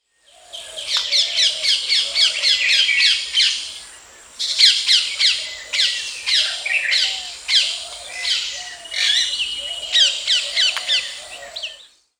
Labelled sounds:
Rose-ringed Parakeet (Psittacula krameri)
- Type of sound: call
- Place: Chitwan (near Ratnanagar), Narayani, Central Region, Nepal
- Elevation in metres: 190
- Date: 2012-03-29 16:00